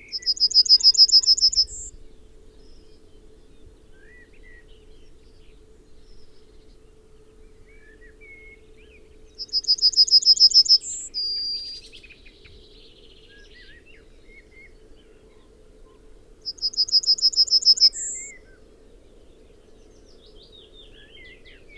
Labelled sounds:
Yellowhammer (Emberiza citrinella)
- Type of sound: song